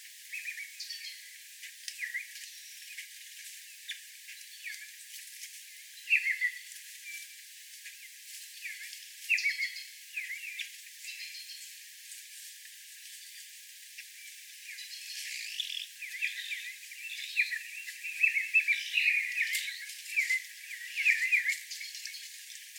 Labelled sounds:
Red-faced Mousebird (Urocolius indicus)
- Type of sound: call